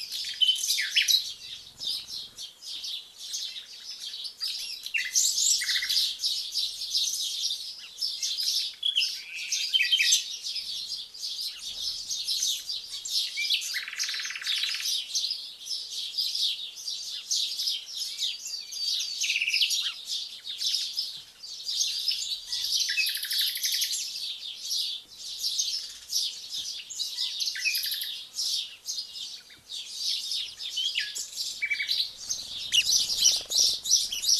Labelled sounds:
House Sparrow (Passer domesticus)